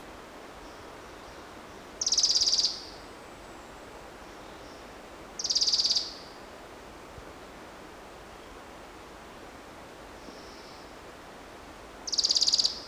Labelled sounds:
Thorn-tailed Rayadito (Aphrastura spinicauda)
- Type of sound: call
- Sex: male
- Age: adult
- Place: Contulmo, Arauco, Bío Bío, Chile
- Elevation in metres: 120
- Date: 2013-11-10 12:30